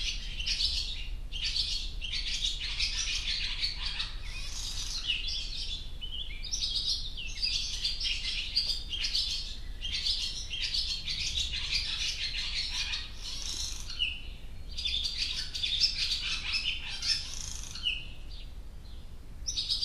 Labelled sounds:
Barn Swallow (Hirundo rustica)
- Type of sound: song